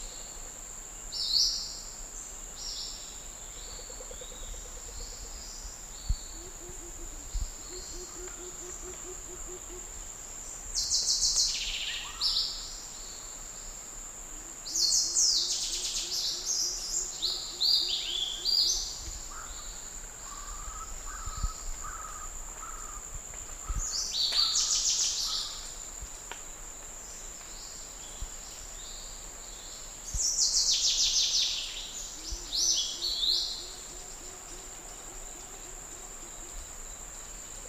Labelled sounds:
Lemon Dove (Columba larvata)
- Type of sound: song